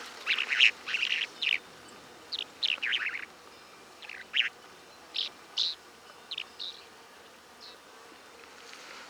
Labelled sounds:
Calandra Lark (Melanocorypha calandra)
- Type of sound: flight call
- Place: Arrondissement de Bastia (near Rogliano), Haute-Corse, Corsica, France
- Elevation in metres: 10
- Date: 2023-05-05 09:00